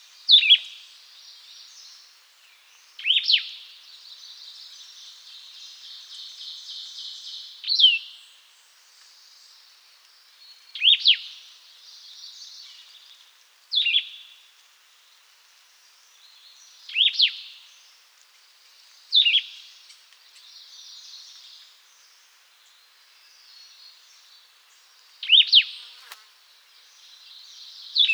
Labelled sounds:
Blue-headed Vireo (Vireo solitarius)
- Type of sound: song